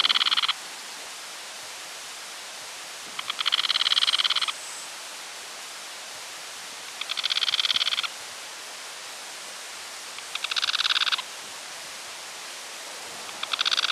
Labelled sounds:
Yellow-chinned Spinetail (Certhiaxis cinnamomeus)